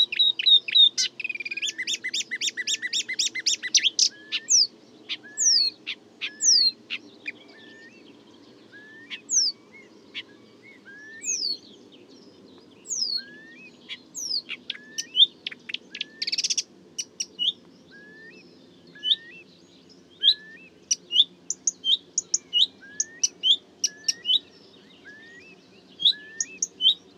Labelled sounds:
Marsh Warbler (Acrocephalus palustris)
- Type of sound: song